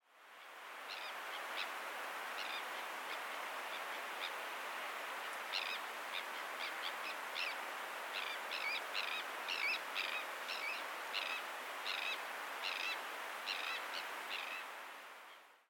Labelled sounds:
Sandwich Tern (Thalasseus sandvicensis)
- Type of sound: nocturnal flight call
- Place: Alt Empordà (near Empuriabrava), Girona, Catalonia, Spain
- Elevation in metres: 0
- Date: 2022-04-12 03:30